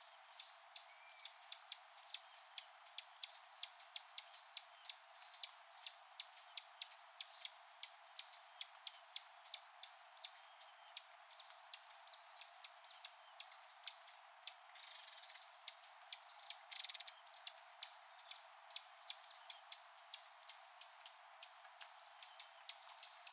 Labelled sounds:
Long-tailed Sabrewing (Pampa excellens)